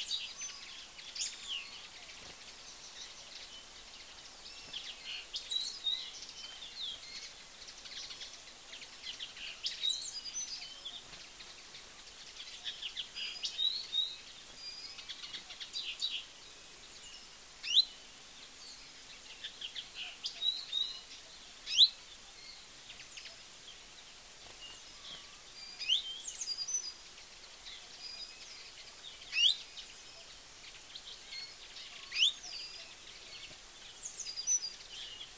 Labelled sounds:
Common Linnet (Linaria cannabina)